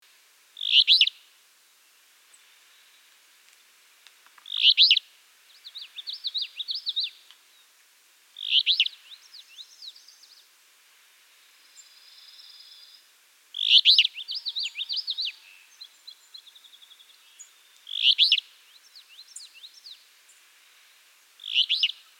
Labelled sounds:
Alder Flycatcher (Empidonax alnorum)
- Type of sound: song
- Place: Big Bay State Park, Ashland, Wisconsin, United States
- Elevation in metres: 190
- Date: 2013-06-23 06:57
- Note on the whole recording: Singing from alder thicket at the edge of lagoon. Foggy and cool. Recorded with homemade parabolic reflector and Olympus LS-10S